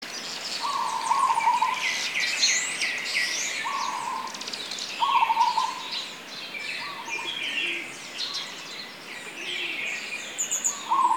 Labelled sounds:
Village Weaver (Ploceus cucullatus)
- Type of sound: call, song
- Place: Curepipe, Plaines Wilhems, Mauritius
- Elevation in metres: 600
- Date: 2014-11-18 09:30